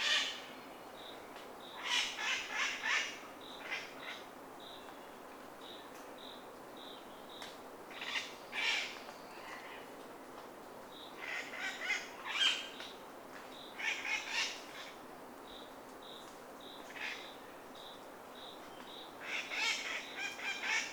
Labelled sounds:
Scarlet-fronted Parakeet (Psittacara wagleri)
- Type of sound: call